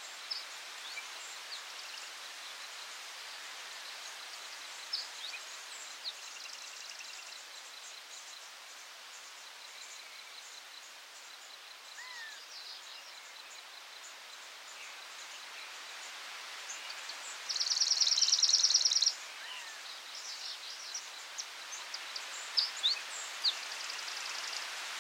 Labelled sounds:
Swamp Sparrow (Melospiza georgiana)
- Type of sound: song